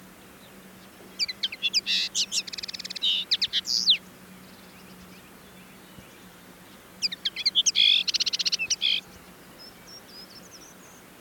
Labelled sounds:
Common Linnet (Linaria cannabina)
- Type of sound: song
- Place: Brislach, Laufen District, Basel-Landschaft, Switzerland
- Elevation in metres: 420
- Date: 2022-04-27 08:15